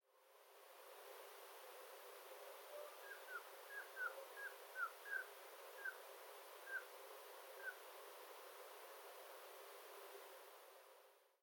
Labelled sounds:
Common Scoter (Melanitta nigra)
- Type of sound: nocturnal flight call
- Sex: male
- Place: Gurranabraher, Cork City, County Cork, Ireland
- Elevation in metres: 70
- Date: 2020-04-22 23:14
- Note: Calls of at least one, and perhaps two or more, male Common Scoter on migration over a tiny Cork city garden. The species is very scarce in winter in County Cork, with ones and twos at a handful of locations, and is usually only in any way abundant in July/August when seawatching from land, as small flocks are a regular sight at this time. Having been aware of the fact that the species regularly migrates over land at night, via the Sound Approach website and many British birders having recorded them this spring, I had half hoped for one, but, as they had seemed to dry up in Britain since peak passage, I felt this chance had gone. As to where any Common Scoter migrating over Cork city may have come from, I would imagine that passage inland from the sizeable flocks in County Kerry and then eastwards along the valley of the River Lee may be possible, but, of course, there is no way of knowing for sure. For now, it is remarkable enough just to establish the presence of this species and marvel at the wonders of migration! Notch filter applied below 250Hz, recording amplified and noise reduction applied, also high pass filter applied below 200Hz, all via Audacity